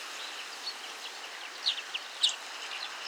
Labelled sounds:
Common Chaffinch (Fringilla coelebs)
- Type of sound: aberrant, flight call
- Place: Arrondissement de Quimper (near Cléden-Cap-Sizun), Finistere, Brittany, France
- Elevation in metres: 40
- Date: 2023-10-31 08:30